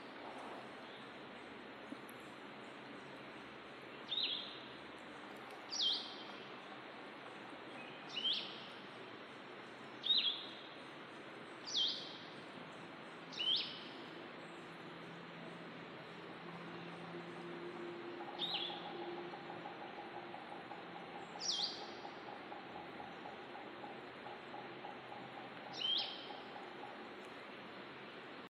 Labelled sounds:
Blue-headed Vireo (Vireo solitarius)
- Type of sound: song